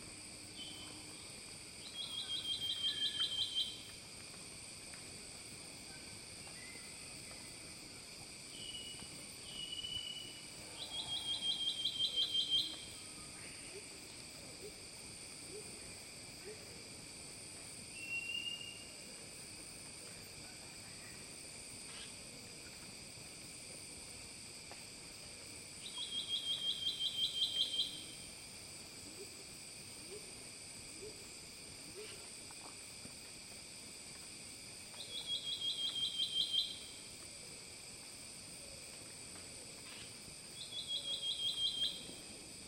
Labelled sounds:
Frilled Monarch (Arses telescopthalmus)
- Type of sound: call